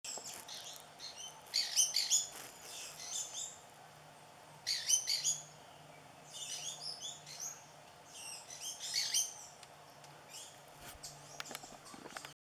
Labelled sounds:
Crested Ant Tanager (Habia cristata)
- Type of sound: call
- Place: Libano, Tolima, Colombia
- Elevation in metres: 1600
- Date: 2014-08-03 14:30